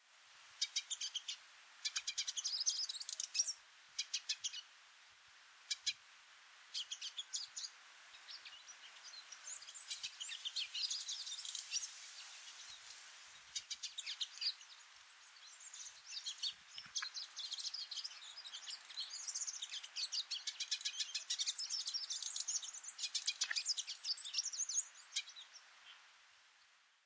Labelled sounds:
Beautiful Sunbird (Cinnyris pulchellus)
- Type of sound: song
- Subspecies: pulchellus
- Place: Diakhanor, Palmarin, Fatick, Senegal
- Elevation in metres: 0
- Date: 2016-01-29 08:30
- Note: Male singing while feeding. Noise from waves nearby partially filtered out